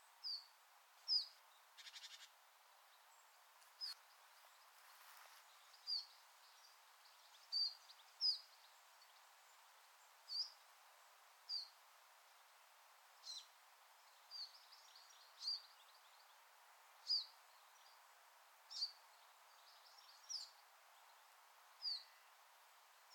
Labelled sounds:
Willow Warbler (Phylloscopus trochilus)
- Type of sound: begging call, call
- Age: juvenile
- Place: Underhill Farm, Peak National Park, Staffordshire, England, United Kingdom
- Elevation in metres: 340
- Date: 2017-07-27 09:00
- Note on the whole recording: tentative contact calls from very recently fledged birds - a couple days out nest. Remained low and fairly hidden in scrub. Both adult willow warblers and chiff chaffs in vicinity but these non-stereotyped calls would appear to be juvenile willow warblers